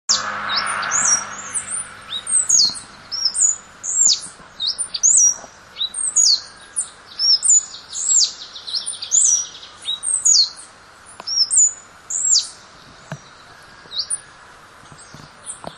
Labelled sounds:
Grey-browed Brushfinch (Arremon assimilis)
- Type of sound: call
- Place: Zipaquira, Cundinamarca, Colombia
- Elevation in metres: 2900
- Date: 2014-04-22 07:00